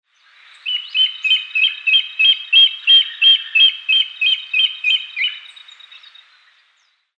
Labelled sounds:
Yellow-browed Woodpecker (Piculus aurulentus)
- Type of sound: song
- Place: Ita Pyta, Caaguazu, Paraguay
- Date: 2001-08-10